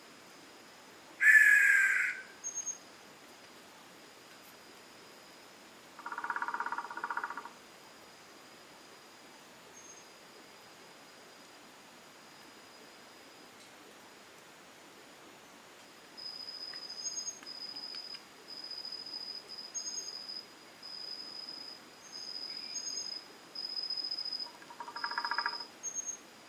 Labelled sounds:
Golden-green Woodpecker (Piculus chrysochloros)
- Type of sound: drumming, song
- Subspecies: laemostictus
- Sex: male
- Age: adult
- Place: Taquaral de Goiás, Taquaral de Goiás, Goiás, Brazil
- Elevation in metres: 750
- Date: 2022-05-26 16:51